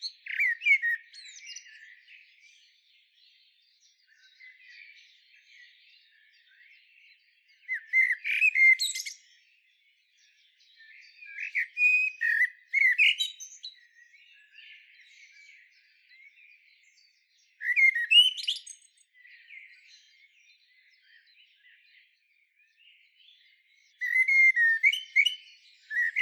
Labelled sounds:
Common Blackbird (Turdus merula)
- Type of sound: song